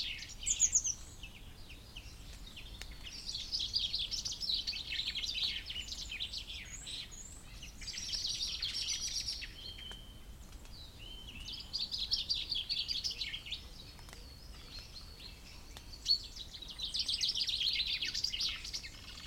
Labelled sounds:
Common Chaffinch (Fringilla coelebs)